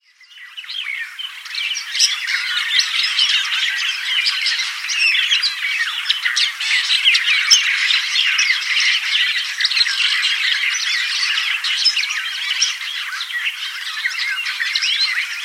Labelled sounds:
Black-bellied Starling (Notopholia corusca)
- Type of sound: call
- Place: Port Alfred, Western District, Eastern Cape, South Africa
- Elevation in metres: 0
- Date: 2017-05-15 09:31
- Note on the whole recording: Flock of starlings on top of a tree in valley bushveld